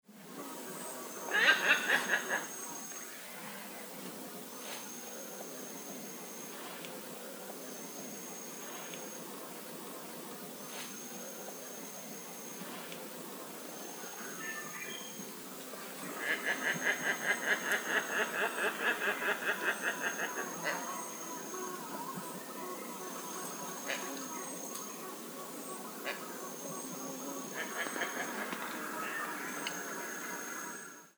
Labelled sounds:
Piping Hornbill (Bycanistes fistulator)
- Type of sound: call
- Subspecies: duboisi
- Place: Sempaya, Semuliki National Park, Bundibugyo, Western Region, Uganda
- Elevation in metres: 700
- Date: 2015-03-08 10:13